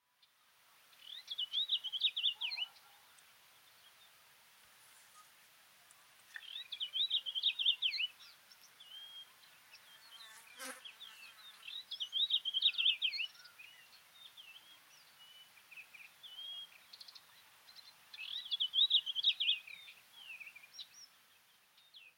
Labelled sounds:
Northern Crombec (Sylvietta brachyura)
- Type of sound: song
- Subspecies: brachyura
- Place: Langue de Barbarie NP, Saint-Louis, Senegal
- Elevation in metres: 0
- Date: 2015-12-24 17:30